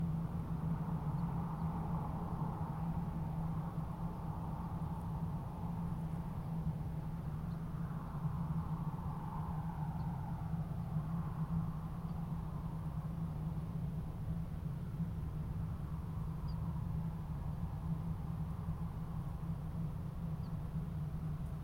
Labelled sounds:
Ortolan Bunting (Emberiza hortulana)
- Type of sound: flight call, nocturnal flight call
- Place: Trécon, Marne, Grand Est, France
- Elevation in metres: 100
- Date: 2019-09-06 06:00